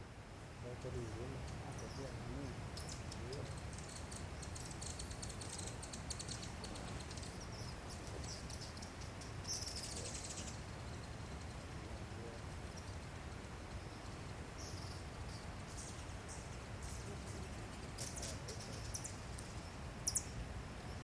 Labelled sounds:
Azure-crowned Hummingbird (Saucerottia cyanocephala)
- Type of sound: flight call
- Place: Santa Lucia, Francisco Morazan, Honduras
- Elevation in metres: 1500
- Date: 2013-09-14 11:00